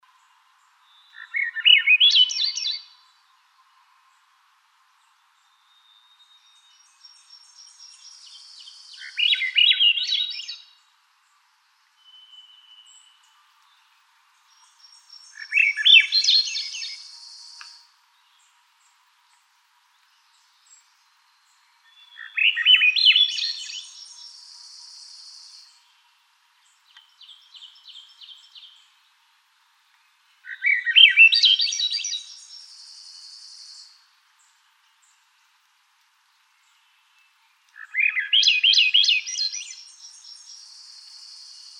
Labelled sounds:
Swainson's Thrush (Catharus ustulatus)
- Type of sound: song
- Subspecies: swainsoni
- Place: Beaver Lake Recreation Site, Liard Highway Km 10, British Columbia, Canada
- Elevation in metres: 550
- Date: 2014-06-15 05:30